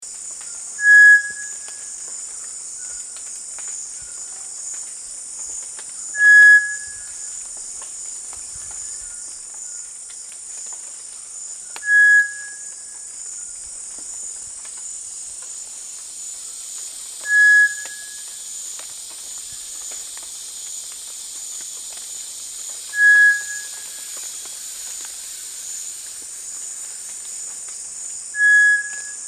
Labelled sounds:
Cinereous Tinamou (Crypturellus cinereus)
- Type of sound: song
- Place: Manu Wildlife Center, Peru
- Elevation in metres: 250